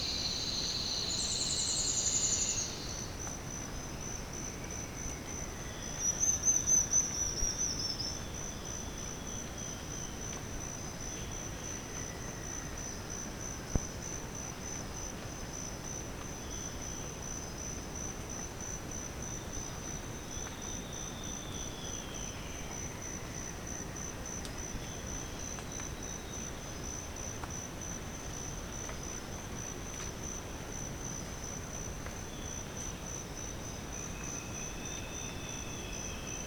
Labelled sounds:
White-eyed Stipplethroat (Epinecrophylla leucophthalma)
- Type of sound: song
- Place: Peru
- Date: 2009-07-19
- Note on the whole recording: Certainty: 95%